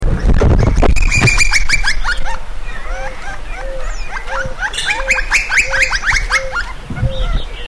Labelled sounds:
Campo Flicker (Colaptes campestris)
- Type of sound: song
- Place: Cristalina, Goiás, Brazil
- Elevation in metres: 950
- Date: 2009-09-20 14:00
- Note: Casal vocalizando numa vereda que forma o córrego Cristal (Mauricia flexuosa)